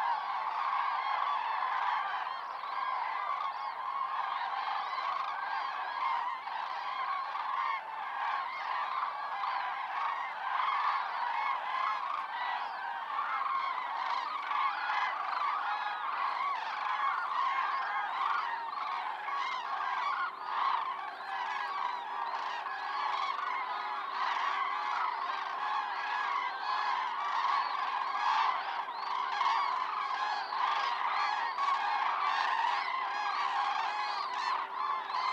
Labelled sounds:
Common Crane (Grus grus)